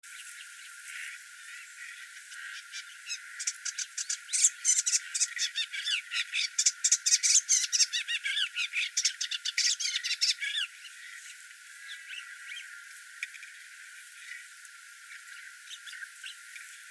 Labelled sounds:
Eastern Olivaceous Warbler (Iduna pallida)
- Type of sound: song
- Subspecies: elaeica
- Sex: male
- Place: Kitab, Kitab District, Kashkadarya Province, Uzbekistan
- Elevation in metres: 650
- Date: 2014-05-10 17:30